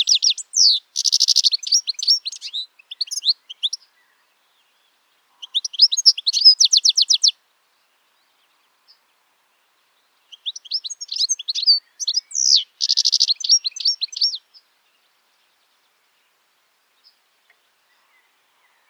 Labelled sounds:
European Goldfinch (Carduelis carduelis)
- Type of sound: song